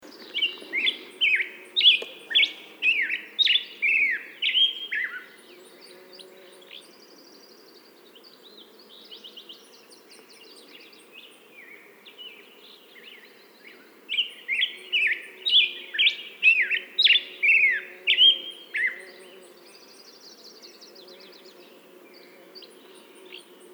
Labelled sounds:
Black-headed Grosbeak (Pheucticus melanocephalus)
- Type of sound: song
- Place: near Alder Springs, Glenn County, California, United States
- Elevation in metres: 1700
- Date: 2020-06-19 06:12